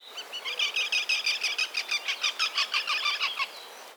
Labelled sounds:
Common Tern (Sterna hirundo)
- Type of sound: flight call
- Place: Karlsruhe (near Eggenstein-Leopoldshafen), Karlsruhe, Baden-Württemberg, Germany
- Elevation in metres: 100
- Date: 2021-05-14 15:30